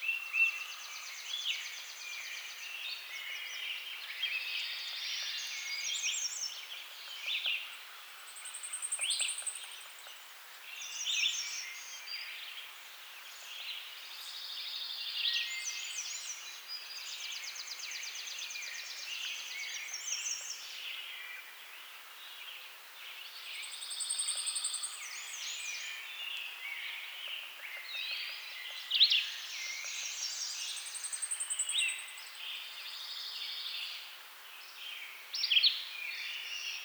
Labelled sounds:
Blackpoll Warbler (Setophaga striata)
- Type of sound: song